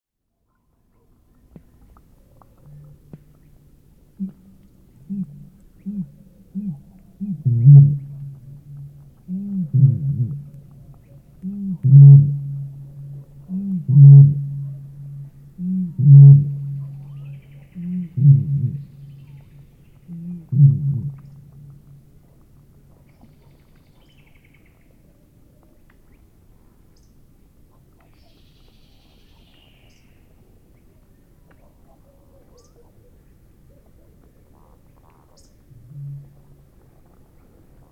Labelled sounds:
Eurasian Bittern (Botaurus stellaris)
- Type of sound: song
- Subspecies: stellaris
- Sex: male
- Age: adult
- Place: Gmina Stary Brus (near Kołacze), Powiat włodawski, Lubelskie, Poland
- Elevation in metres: 160
- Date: 2021-04-05 07:00